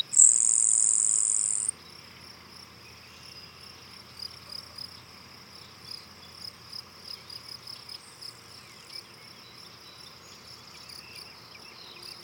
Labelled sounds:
Grasshopper Sparrow (Ammodramus savannarum)